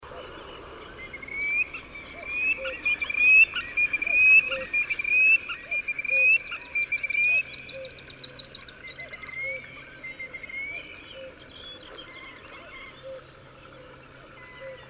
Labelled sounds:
Terek Sandpiper (Xenus cinereus)
- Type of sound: song
- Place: Kortkerosskiy rayon, Komi, Russian Federation
- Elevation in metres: 90
- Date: 2002-06-14 02:30
- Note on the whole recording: Summer night close to an eastern European river